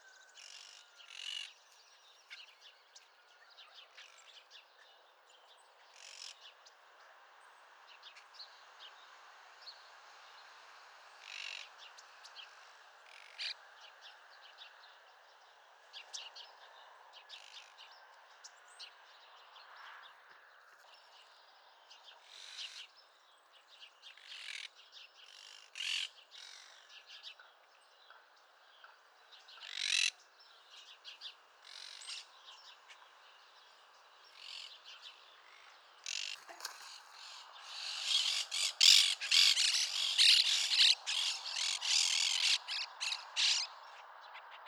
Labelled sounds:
Monk Parakeet (Myiopsitta monachus)
- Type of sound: call
- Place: San Lorenzo Cacaotepec, San Lorenzo Cacaotepec, Oaxaca, Mexico
- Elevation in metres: 1600
- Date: 2021-03-14 07:00